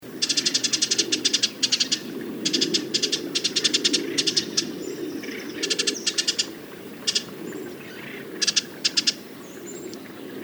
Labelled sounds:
Ruby-crowned Kinglet (Corthylio calendula)
- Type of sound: call
- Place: Folsom Lake State Park Peninsula, El Dorado County, California, United States
- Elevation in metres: 140
- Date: 2024-02-16 8:24